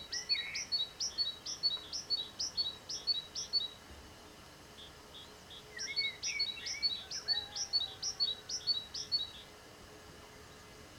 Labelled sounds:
Great Tit (Parus major)
- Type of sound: song